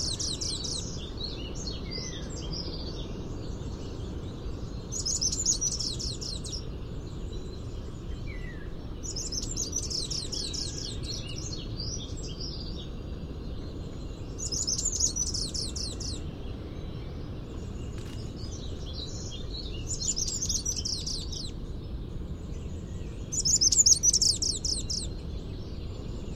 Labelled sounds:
Cinnamon-bellied Flowerpiercer (Diglossa baritula)
- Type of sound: song